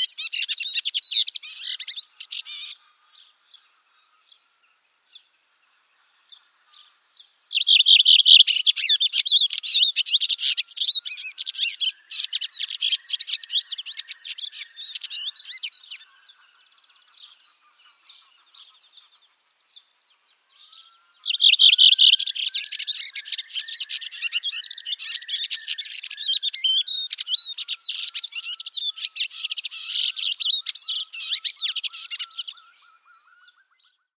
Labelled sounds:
Redwing (Turdus iliacus)
- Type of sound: song